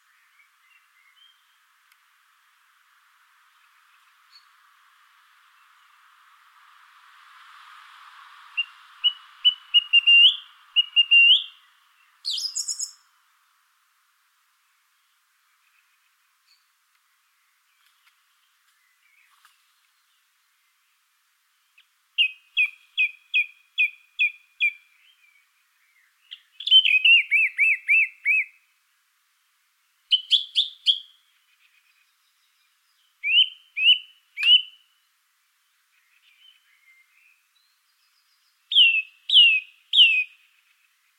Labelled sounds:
Song Thrush (Turdus philomelos)
- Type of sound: song